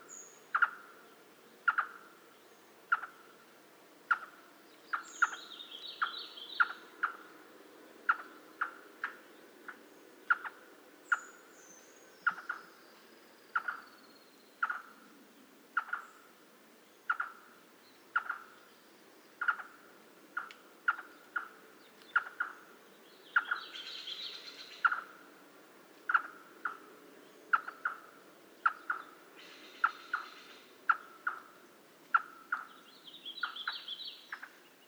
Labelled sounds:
Mountain Trogon (Trogon mexicanus)